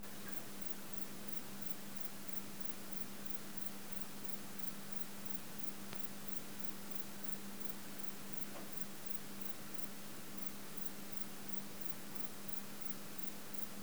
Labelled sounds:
Bog Bush-cricket (Metrioptera brachyptera)
- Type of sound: calling song
- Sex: male
- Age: adult
- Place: Niedersachsen, Lüneburger Heide bei Soltau, Germany
- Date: 1981-08-31
- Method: studio recording
- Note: Filename: mebr8104_250.wav; light: position-detection lamp; tape no.: R81-3; singt in 10*10*10cm Plastikkaefig